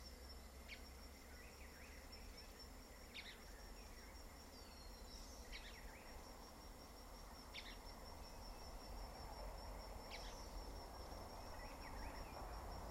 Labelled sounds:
Belted Flycatcher (Xenotriccus callizonus)
- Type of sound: call
- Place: El Sumidero, Tuxtla Gutierrez, Chiapas, Mexico
- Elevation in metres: 1250
- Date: 2010-07-18